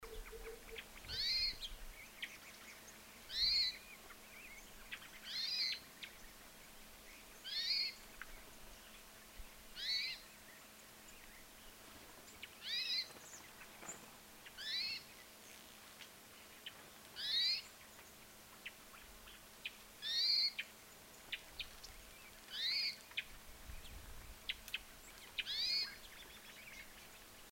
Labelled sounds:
Spotted Towhee (Pipilo maculatus)
- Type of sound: call
- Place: Seven Springs Group Campground, Maricopa County, Arizona, United States
- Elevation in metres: 1000
- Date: 2014-11-25 12:29